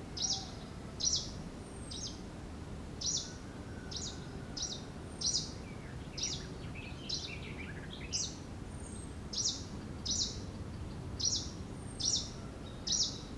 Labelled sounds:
Greenish Warbler (Phylloscopus trochiloides)
- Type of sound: call